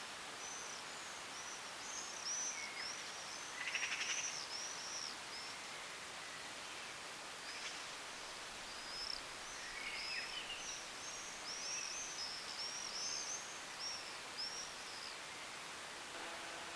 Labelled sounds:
Common Swift (Apus apus)